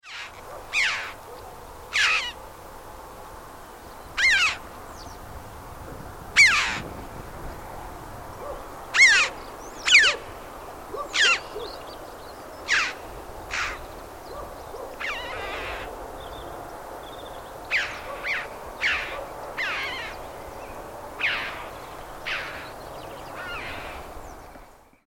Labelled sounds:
Red-billed Chough (Pyrrhocorax pyrrhocorax)
- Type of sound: call, flight call
- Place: Duna fixa da barra do Anllóns, Ponteceso, Galicia, Spain
- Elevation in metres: 0
- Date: 2021-05-01 11:30
- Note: HPF 400, Amplificated 7dB